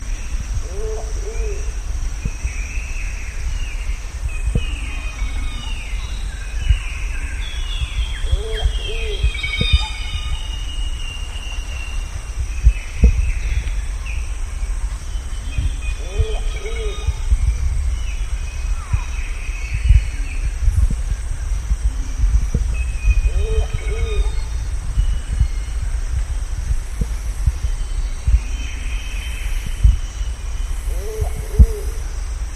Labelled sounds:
Wompoo Fruit Dove (Ptilinopus magnificus)
- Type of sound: song
- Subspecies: puella
- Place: Kuala Kencana, Freeport, Papua, Indonesia
- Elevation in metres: 100
- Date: 1997-01-21 07:49